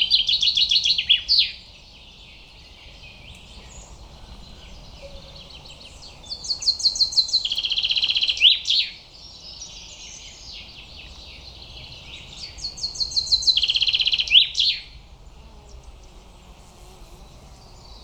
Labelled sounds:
Common Chaffinch (Fringilla coelebs)
- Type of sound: song